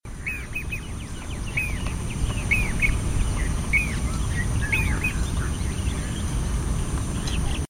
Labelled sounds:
Jacobin Cuckoo (Clamator jacobinus)
- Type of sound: call
- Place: Manipal, India
- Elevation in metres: 100
- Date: 2012-08-25 06:53
- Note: Bird is in flight